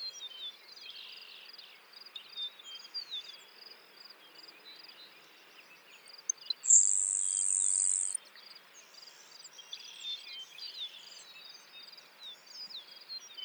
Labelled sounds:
Grasshopper Sparrow (Ammodramus savannarum)
- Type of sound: song